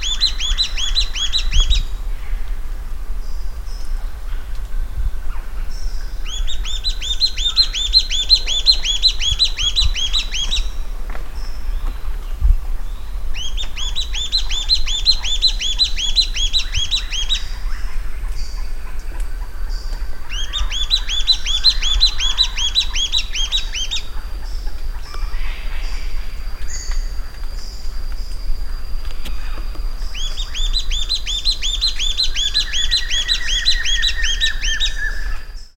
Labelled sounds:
Spot-backed Antbird (Hylophylax naevius)
- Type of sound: song